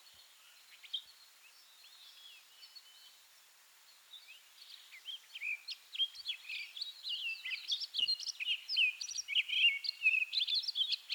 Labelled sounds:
Townsend's Solitaire (Myadestes townsendi)
- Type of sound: song